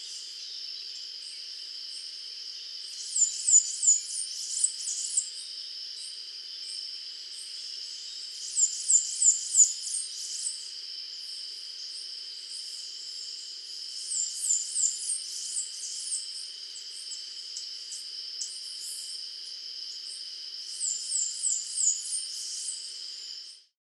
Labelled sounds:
Bananaquit (Coereba flaveola)
- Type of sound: song